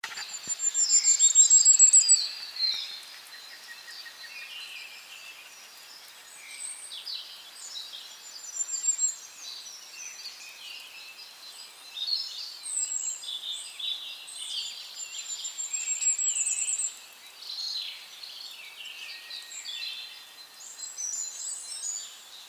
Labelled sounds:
Common Firecrest (Regulus ignicapilla)
- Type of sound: song
- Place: D, NW, LEV, Opladen. Imbacher Weg, Garten und Gartenbrachen, Germany
- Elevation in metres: 80
- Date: 2020-03-11 13:44